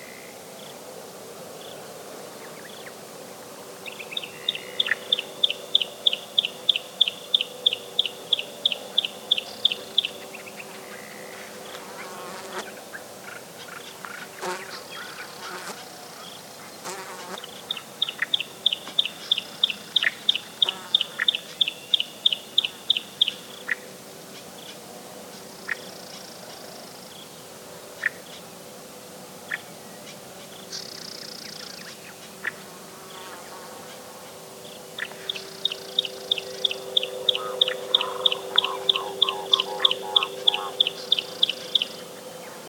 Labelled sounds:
Neddicky (Cisticola fulvicapilla)
- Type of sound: song